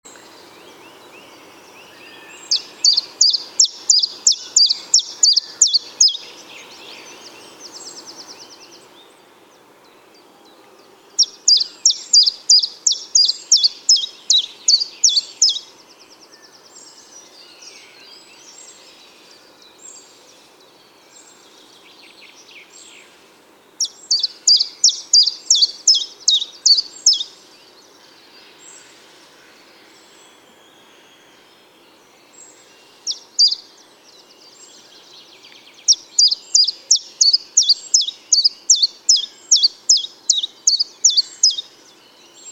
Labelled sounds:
Common Chiffchaff (Phylloscopus collybita)
- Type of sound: song
- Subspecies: collybita
- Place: Horsterwold, Zeewolde, Netherlands
- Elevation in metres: -5
- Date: 2009-03-30 7:00